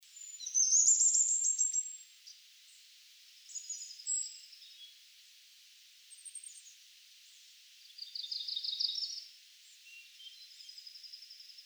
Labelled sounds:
Brown Creeper (Certhia americana)
- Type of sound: call, song
- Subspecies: montana
- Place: Robson River Campground, Mt. Robson Provincial Park, British Columbia, Canada
- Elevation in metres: 800
- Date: 2014-06-27 06:38
- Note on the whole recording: 2nd recording of this individual over two days; one excited call, then several very faint songs and calls; could be same individual as recorded yesterday